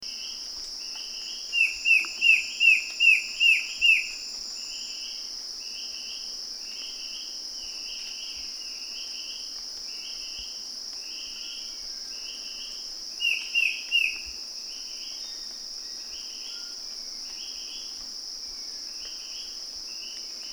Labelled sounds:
Black-headed Antbird (Percnostola rufifrons)
- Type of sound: song
- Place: Saracá Taquera National Forest, State of Pará, Brazil
- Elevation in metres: 170
- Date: 2020-12-30 08:30